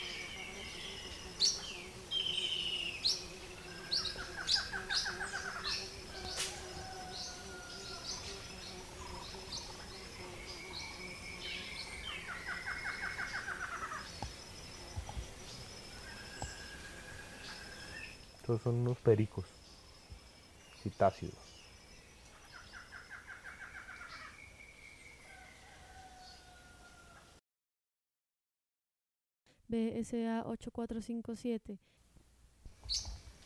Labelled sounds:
Spectacled Parrotlet (Forpus conspicillatus)